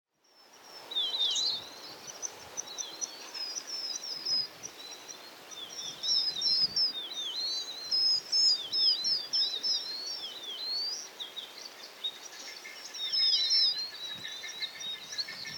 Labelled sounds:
Black-faced Waxbill (Brunhilda erythronotos)
- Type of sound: alarm call, call, flight call
- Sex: female, male
- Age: adult
- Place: Schoemansdrift Bridge (near Vredefort), Fezile Dabi District Municipality, Free State, South Africa
- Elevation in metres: 1300
- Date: 1991-10-21 09:15
- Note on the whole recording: A group of males (tu, tu, weeee) and females (pseeee, pseeee, pseeee) uttering loud contact calls in riverine thorn-thicket along a rural road. Monosyllabic, high-pitched flight, and sharper alarm calls can also be heard. Minimal high pass filtering applied; normalized to -15dB